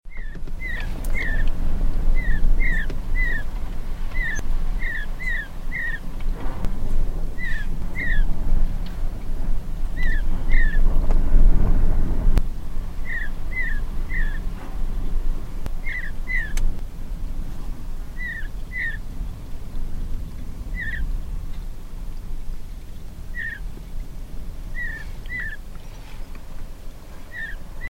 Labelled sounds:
Chat Flycatcher (Melaenornis infuscatus)
- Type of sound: call
- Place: Aberdeen Plain, Western District, Eastern Cape, South Africa
- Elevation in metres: 800
- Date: 2015-04-15 15:30